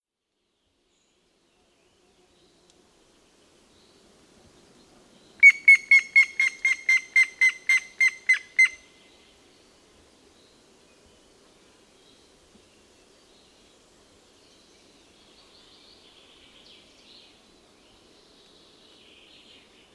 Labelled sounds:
Grey-headed Woodpecker (Picus canus)
- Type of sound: song
- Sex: male
- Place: Gmina Pępowo (near Ludwinowo), gostyński, wielkopolskie, Poland
- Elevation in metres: 140
- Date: 2018-05-25 10:30